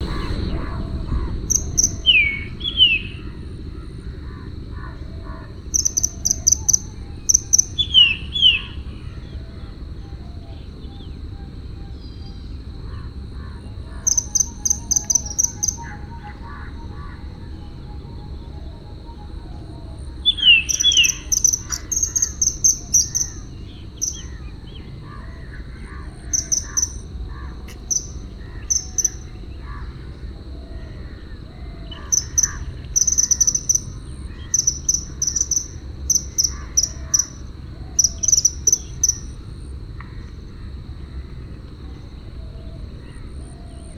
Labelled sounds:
Common Kingfisher (Alcedo atthis)
- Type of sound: alarm call
- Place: Bardez (near Donwaddo, Salvador Do Mundo, Bardez), North Goa, Goa, India
- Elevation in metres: 0
- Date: 2016-11-16 10:00
- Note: Pair which may have been courting. Alarm call as we approached closer